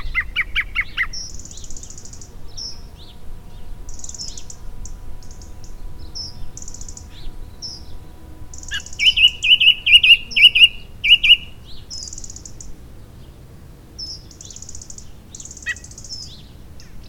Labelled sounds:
Song Thrush (Turdus philomelos)
- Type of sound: song